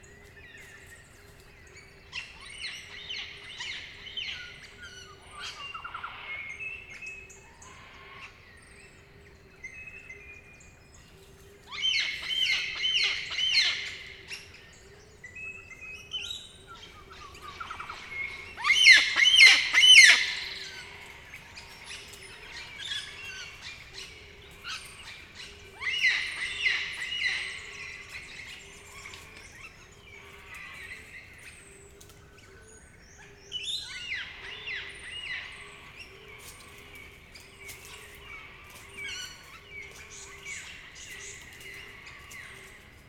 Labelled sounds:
Yellow-tailed Black Cockatoo (Zanda funerea)
- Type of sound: flight call
- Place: Horsnell Gully, Adelaide Hills Council, South Australia, Australia
- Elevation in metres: 260
- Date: 2021-12-25 06:00
- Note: Yellow-tailed Black Cockatoo passing overhead at dawn